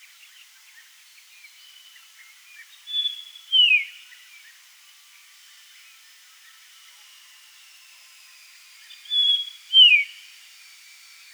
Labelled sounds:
Black-winged Cuckooshrike (Lalage melaschistos)
- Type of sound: song